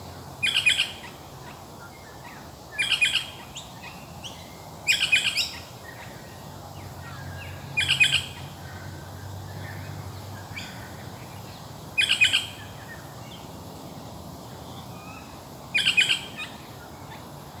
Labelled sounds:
Pale-headed Rosella (Platycercus adscitus)
- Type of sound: call
- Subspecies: adscitus
- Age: adult
- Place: Aspley, Brisbane City, Queensland, Australia
- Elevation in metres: 30
- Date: 2020-05-09 12:28